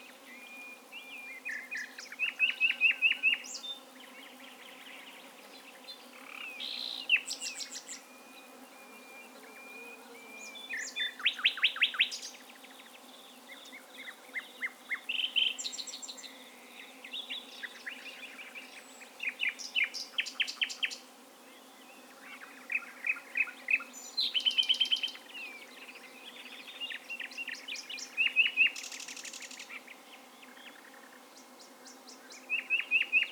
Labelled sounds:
Common Nightingale (Luscinia megarhynchos)
- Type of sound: song